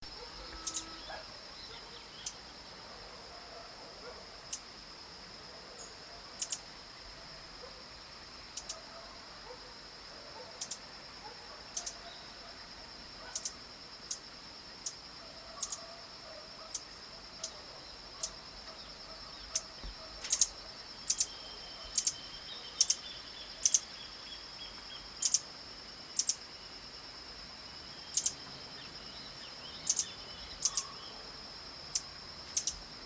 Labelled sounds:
Sharp-tailed Streamcreeper (Lochmias nematura)
- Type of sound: song
- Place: Lajeado, Lajeado, Rio Grande do Sul, Brazil
- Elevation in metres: 40
- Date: 2014-06-15 17:00